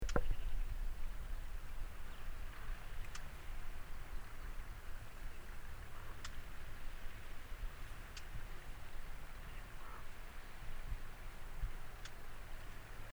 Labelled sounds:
Blyth's Reed Warbler (Acrocephalus dumetorum)
- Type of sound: call
- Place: Scousburgh, Shetland Islands, Scotland, United Kingdom
- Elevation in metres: 0
- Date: 2020-10-14 16:00